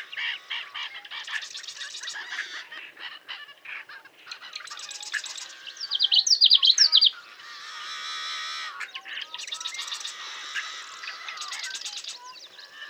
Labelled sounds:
Common Yellowthroat (Geothlypis trichas)
- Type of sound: song